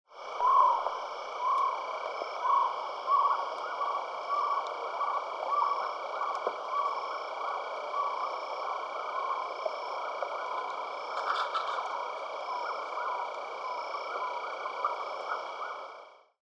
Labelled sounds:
African Barred Owlet (Glaucidium capense)
- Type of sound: song
- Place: Mutinondo Wilderness area, Northern Province, Zambia
- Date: 2016-09-11 18:15